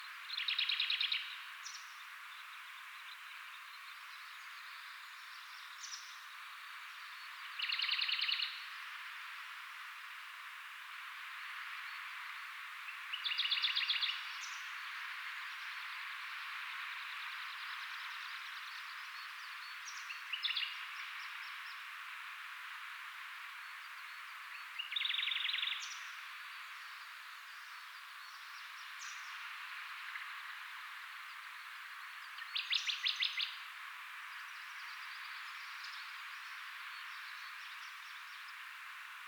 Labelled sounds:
Radde's Warbler (Phylloscopus schwarzi)
- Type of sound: song
- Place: Baikal Ringing Station, Tankhoy, Irkutsk, Russian Federation
- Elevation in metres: 440
- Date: 2018-06-04 05:12